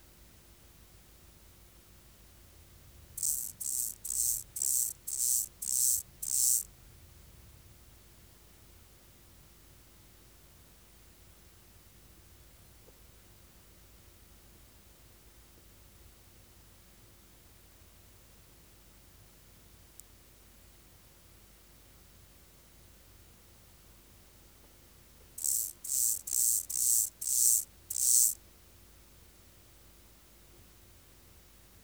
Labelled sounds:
Mottled Grasshopper (Myrmeleotettix maculatus)
- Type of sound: calling song